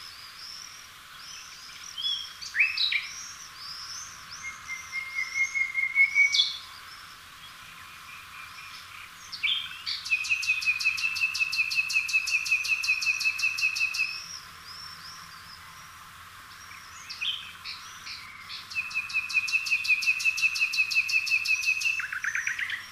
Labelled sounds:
Common Nightingale (Luscinia megarhynchos)
- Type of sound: song